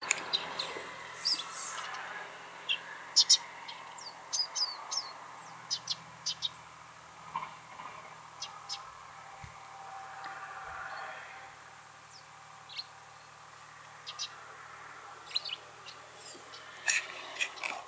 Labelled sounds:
Eurasian Tree Sparrow (Passer montanus)
- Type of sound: alarm call, call
- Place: Yahyalı, Kayseri, Turkey
- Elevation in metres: 1300
- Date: 2020-10-15 15:00